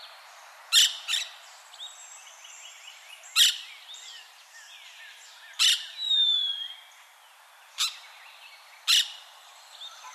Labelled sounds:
Grey-cheeked Parakeet (Brotogeris pyrrhoptera)
- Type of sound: call
- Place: Jorupe reserve, east of Macará, Loja, Ecuador
- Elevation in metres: 700
- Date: 2015-01-19 09:30